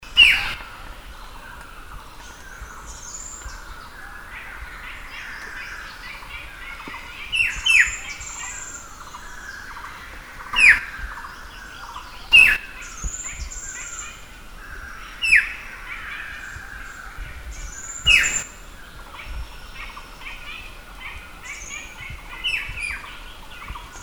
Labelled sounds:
Rufous-vented Laughingthrush (Pterorhinus gularis)
- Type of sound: song
- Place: Panbang Town, Zhemgang District, Bhutan
- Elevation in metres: 160
- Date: 2019-02-27 07:30